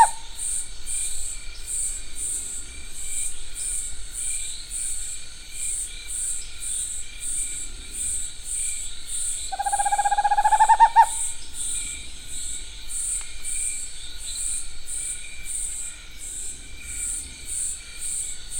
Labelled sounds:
Tropical Screech Owl (Megascops choliba)
- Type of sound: song